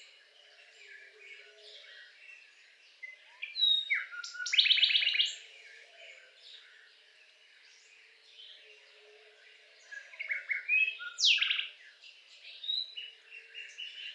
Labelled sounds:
Sinaloa Wren (Thryophilus sinaloa)
- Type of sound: song